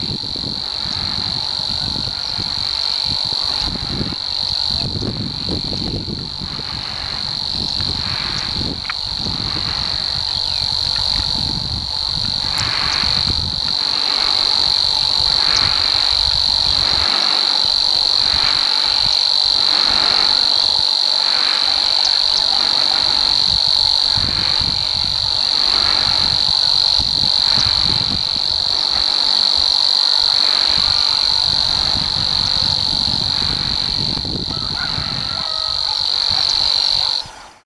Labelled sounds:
Savi's Warbler (Locustella luscinioides)
- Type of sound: song